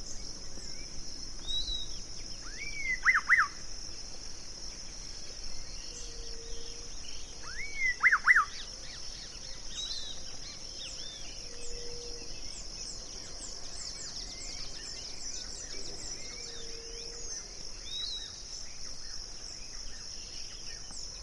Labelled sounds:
Moustached Wren (Pheugopedius genibarbis)
- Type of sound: call